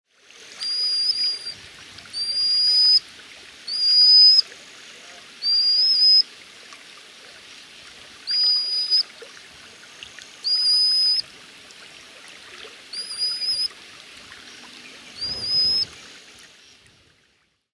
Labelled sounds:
Common Sandpiper (Actitis hypoleucos)
- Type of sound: call, flight call
- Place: Općina Pag, Zadarska županija, Croatia
- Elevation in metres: 110
- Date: 2021-08-18 21:00